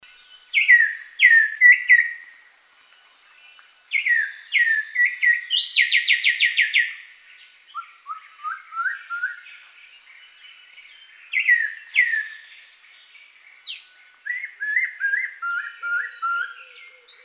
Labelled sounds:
Abyssinian Ground Thrush (Geokichla piaggiae)
- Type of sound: song
- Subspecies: kilimensis
- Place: Kirinyaga County, Kenya
- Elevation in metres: 1950
- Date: 2018-11-14 11:17